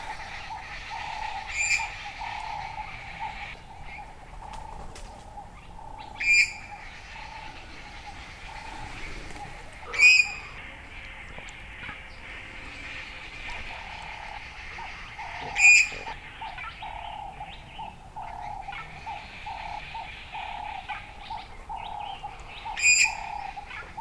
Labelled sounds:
Brown-necked Parrot (Poicephalus fuscicollis)
- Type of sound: call
- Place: Manyoni, Singida, Tanzania
- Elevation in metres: 1400
- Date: 2014-06-27 07:00
- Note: At least 2 birds feeding in a Figtree in the early morning. Only one bird calling it seems